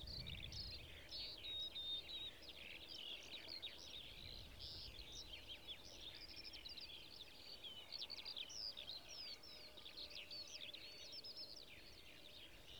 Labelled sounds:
Corn Bunting (Emberiza calandra)
- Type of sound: song